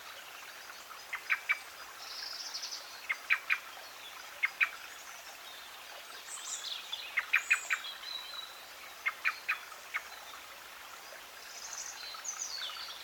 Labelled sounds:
Common Blackbird (Turdus merula)